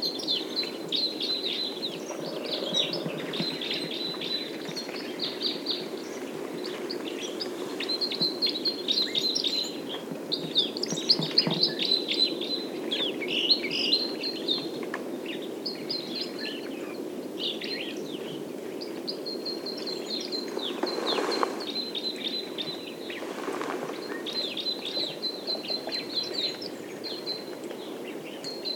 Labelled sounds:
Evening Grosbeak (Hesperiphona vespertina)